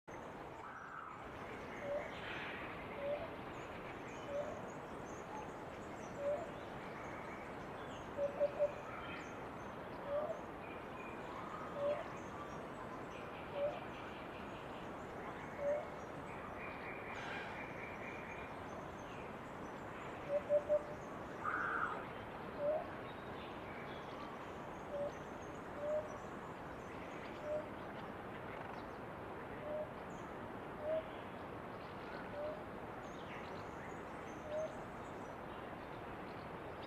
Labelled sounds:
Eurasian Hoopoe (Upupa epops)
- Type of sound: call
- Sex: female
- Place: observatorio del acebrón, el rocío, huelva, andalucía, Spain
- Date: 2015-06-15
- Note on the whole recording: Filtrado por mi amigo Jesús López. En este lugar se encuentra un gran palacio construído en la primera mitad del siglo XX. El entorno natural es un gran fragmento de bosque mediterráneo y pinar con un arroyo alrededor del cual crecen árboles típicos de ribera, helechos y lianas